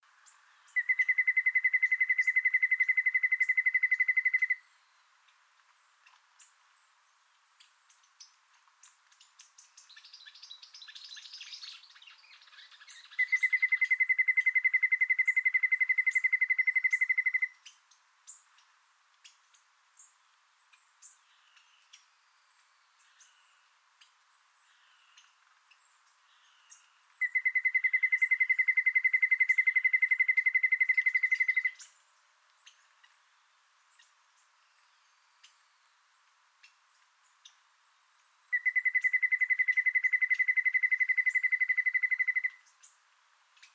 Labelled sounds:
Chestnut Antpitta (Grallaria blakei)
- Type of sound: song
- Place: Huánuco: Carpish Tunnel, Peru
- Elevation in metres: 2000
- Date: 2015-06-09 08:00